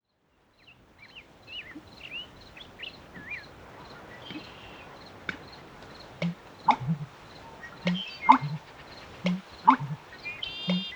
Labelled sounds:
American Bittern (Botaurus lentiginosus)
- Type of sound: song
- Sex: male
- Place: Columbia National Wildlife Refuge, United States
- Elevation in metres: 300
- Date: 2016-06-10 20:20
- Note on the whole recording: For the impatient: 0:04, 1:35, 2:35, 3:52, 5:48 Excerpted from a long dusk recording at an upper marsh in Columbia National Wildlife Refuge. This male spent a few days in this one marshy spot, very slowly pump-er-lunk-ing his way across the pond. There's a light wind, with a subtle mic buffeting that I've used some creative filtering to minimize. A cricket decided to wake up and gets progressively louder throughout the recording, but it doesn't interfere with the Bittern's call